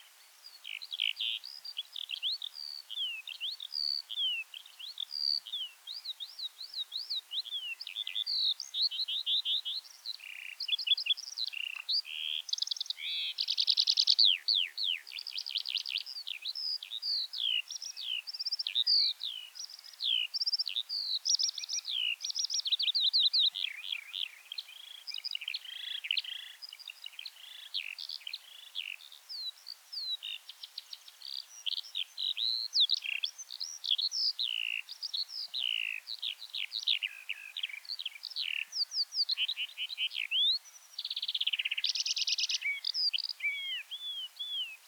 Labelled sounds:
Eurasian Skylark (Alauda arvensis)
- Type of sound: song